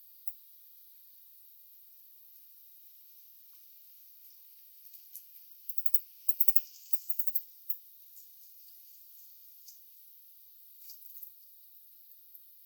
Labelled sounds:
Alpine Saw Bush-cricket (Barbitistes obtusus)
- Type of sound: calling song, rivalry song
- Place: Arrondissement de Carpentras (near Beaumont-du-Ventoux), Vaucluse, Provence-Alpes-Côte d'Azur, France
- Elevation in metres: 1100
- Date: 2022-07-29 22:00